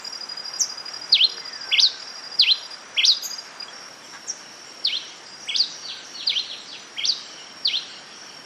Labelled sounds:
Grey Pileated Finch (Coryphospingus pileatus)
- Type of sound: song
- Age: adult
- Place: Monte Alegre, Comunidade Tinguizal Kalunga, Goiás, Brazil
- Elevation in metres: 460
- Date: 2023-03-23 6:07
- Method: in the hand